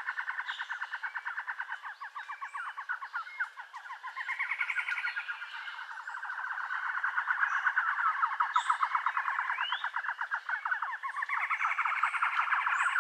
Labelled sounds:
Citreoline Trogon (Trogon citreolus)